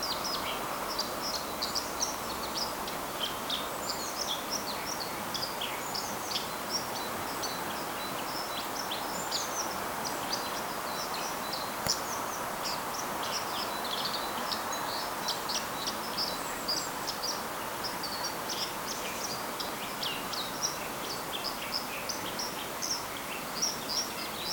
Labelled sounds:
White-throated Dipper (Cinclus cinclus)
- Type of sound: song